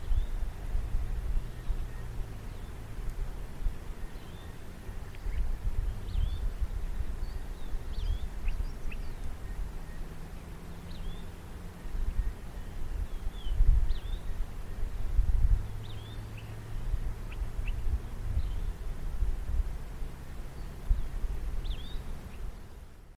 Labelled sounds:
Sentinel Rock Thrush (Monticola explorator)
- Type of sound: song